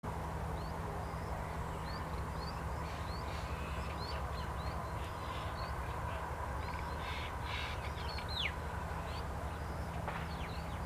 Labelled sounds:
White-rumped Munia (Lonchura striata)
- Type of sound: call
- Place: Tambon Mae Win, อำเภอ แม่วาง, Chang Wat Chiang Mai, Thailand
- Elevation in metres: 420
- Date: 2018-11-18 11:30